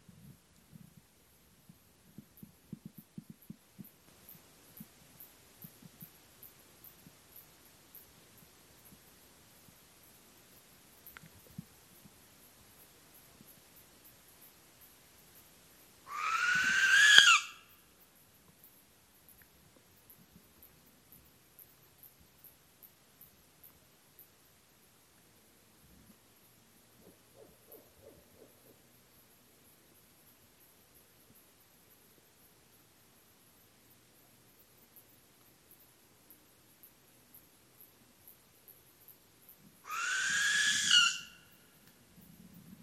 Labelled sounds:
Rufous-legged Owl (Strix rufipes)
- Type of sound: begging call